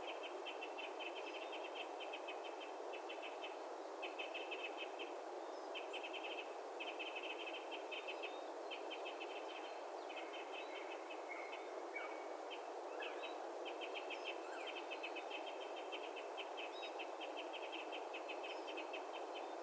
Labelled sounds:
Red Crossbill (Loxia curvirostra)
- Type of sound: call